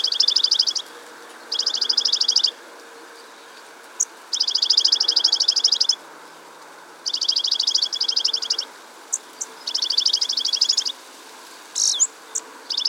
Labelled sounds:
Dark-eyed Junco (Junco hyemalis)
- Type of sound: song